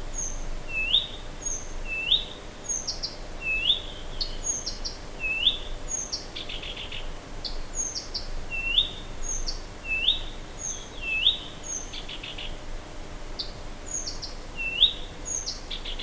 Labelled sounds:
Blyth's Reed Warbler (Acrocephalus dumetorum)
- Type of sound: song